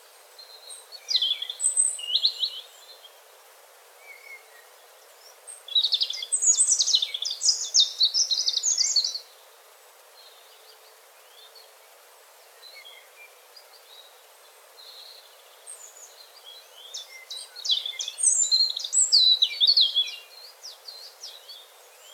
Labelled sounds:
European Robin (Erithacus rubecula)